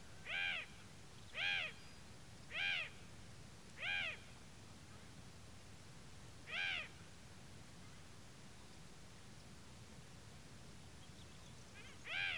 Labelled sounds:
Northern Raven (Corvus corax)
- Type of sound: call